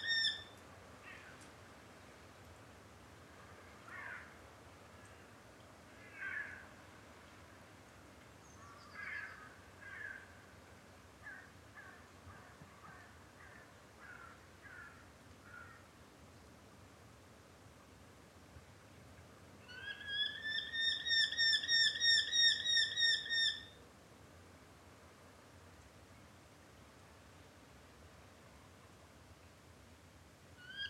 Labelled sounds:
Eurasian Hobby (Falco subbuteo)